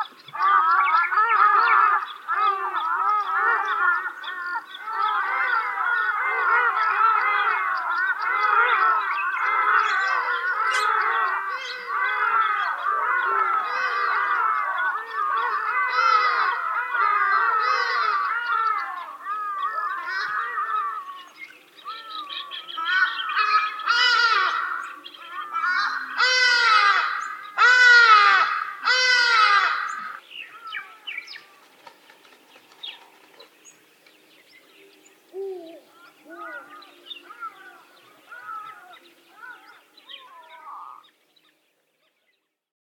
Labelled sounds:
Hadada Ibis (Bostrychia hagedash)
- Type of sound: flight call